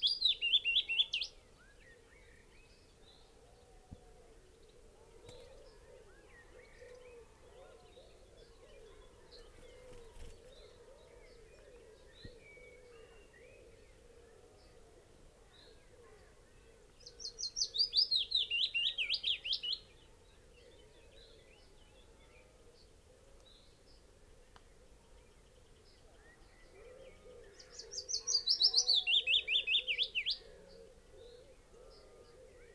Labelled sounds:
Willow Warbler (Phylloscopus trochilus)
- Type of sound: song